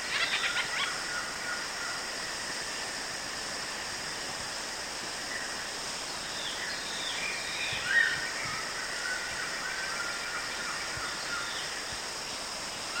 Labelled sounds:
Austen's Brown Hornbill (Anorrhinus austeni)
- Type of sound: call